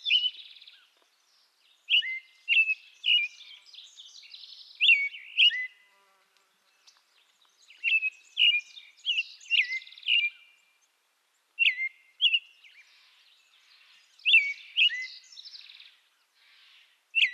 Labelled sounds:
American Robin (Turdus migratorius)
- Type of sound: song